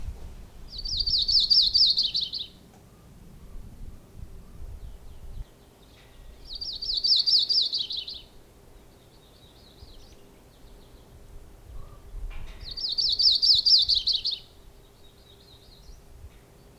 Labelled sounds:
Audubon's Warbler (Setophaga auduboni)
- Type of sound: song
- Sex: male
- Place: Lewis & Clark Caverns State Park, United States
- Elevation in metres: 1600
- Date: 2013-05-09 07:00
- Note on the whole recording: Cut out some wind noise. It had started with an odd dawn song that sounded more like a Nashville so used playback to draw bird out and determine species. Switched over to more typical song. 20 feet high in large Rocky Mountain Juniper